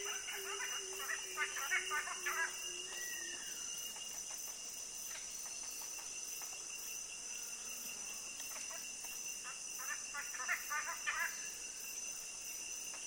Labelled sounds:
Swamp Palm Bulbul (Thescelocichla leucopleura)
- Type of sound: song